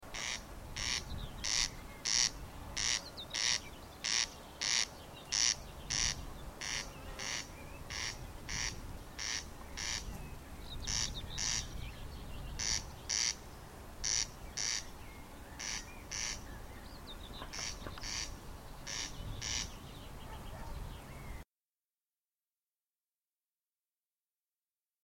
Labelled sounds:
Corn Crake (Crex crex)
- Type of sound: song
- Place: Glane, Losser, Overijssel, Netherlands
- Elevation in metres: 40
- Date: 2012-05-20 11:00